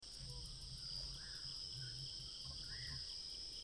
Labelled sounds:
Pauraque (Nyctidromus albicollis)
- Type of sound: song
- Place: Rancho Tierra Colorada, Mexico
- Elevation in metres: 800
- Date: 2021-11-10 20:00